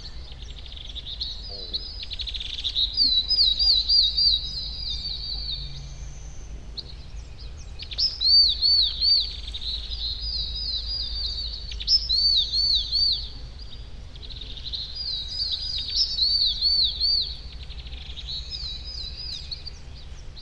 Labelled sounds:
Vinous-throated Parrotbill (Sinosuthora webbiana)
- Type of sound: song